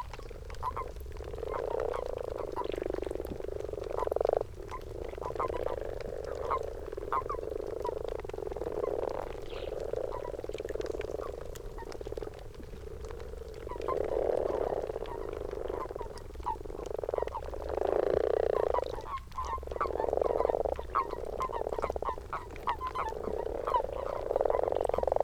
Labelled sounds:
Common Frog (Rana temporaria)
- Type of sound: advertisement call